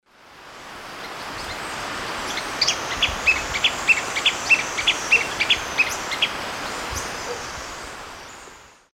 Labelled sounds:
Yellow Tyrannulet (Capsiempis flaveola)
- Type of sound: song
- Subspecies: magnirostris
- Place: Pichincha: Mindo area, Ecuador
- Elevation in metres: 1400